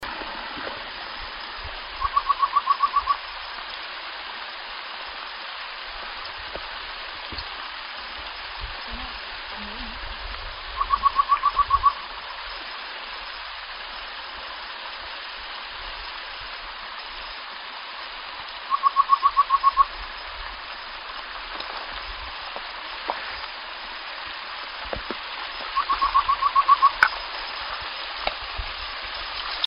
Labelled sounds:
Slender-billed Scimitar Babbler (Pomatorhinus superciliaris)
- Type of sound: song
- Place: Zuluk, East Sikkim, Sikkim, India
- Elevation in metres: 2800
- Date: 2019-04-18 07:30